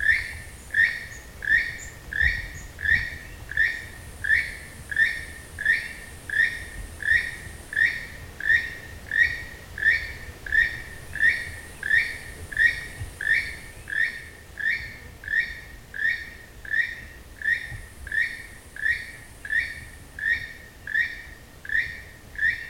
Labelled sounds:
Keel-billed Toucan (Ramphastos sulfuratus)
- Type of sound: song